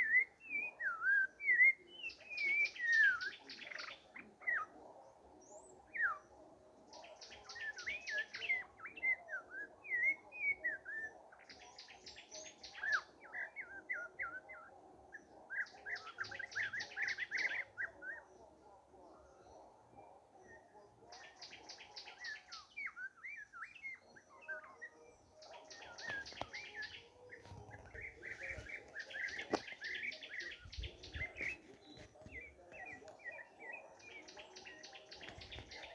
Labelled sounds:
Red-capped Robin-Chat (Cossypha natalensis)